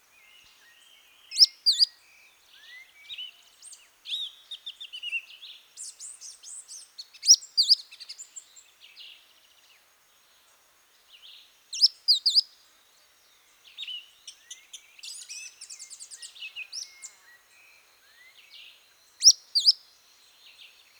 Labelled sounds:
Grey Elaenia (Myiopagis caniceps)
- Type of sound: call
- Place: Joinville, Santa Catarina, Brazil
- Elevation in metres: 50
- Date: 2017-10-27 09:42